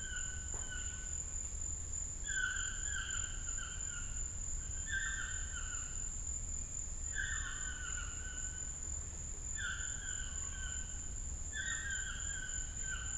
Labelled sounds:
Yellow-throated Toucan (Ramphastos ambiguus)
- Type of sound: song